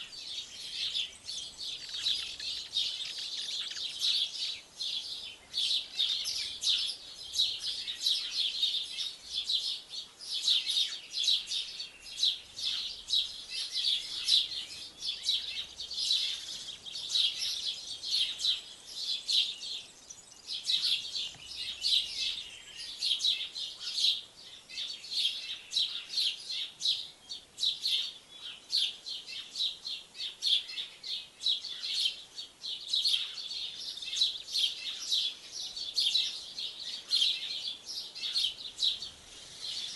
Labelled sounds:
House Sparrow (Passer domesticus)